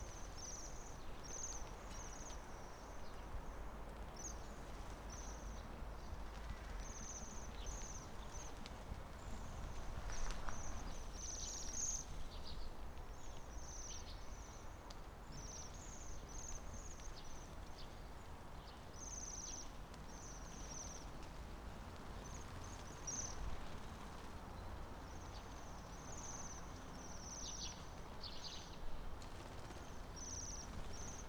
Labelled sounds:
Bohemian Waxwing (Bombycilla garrulus)
- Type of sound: call
- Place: Strängnäs, Strängnäs Municipality, Södermanlands län, Sweden
- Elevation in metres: 20
- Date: 2020-11-17 13:00